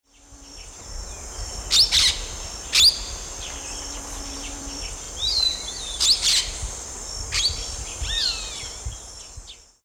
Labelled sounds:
Blue-headed Parrot (Pionus menstruus)
- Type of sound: flight call
- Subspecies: rubrigularis
- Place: Esmeraldas: Playa de Oro, foothill zone ca. 7 km E of village, Río Santiago, Ecuador
- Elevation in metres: 60